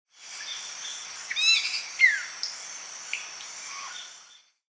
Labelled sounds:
Pacific Baza (Aviceda subcristata)
- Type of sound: call
- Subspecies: gurneyi
- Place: Near Tohei, Kunua District, Autonomous Region of Bougainville, Papua New Guinea
- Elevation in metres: 250
- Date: 2019-10-17 07:00